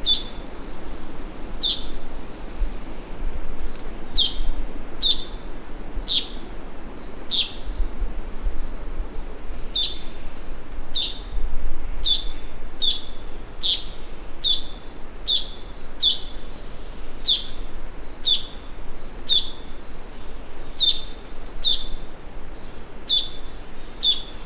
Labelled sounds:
Puerto Rican Tody (Todus mexicanus)